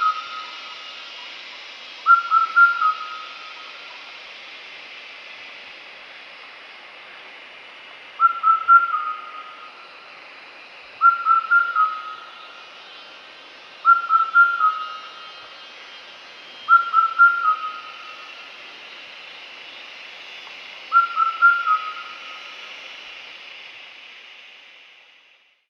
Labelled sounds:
Indian Cuckoo (Cuculus micropterus)
- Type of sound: song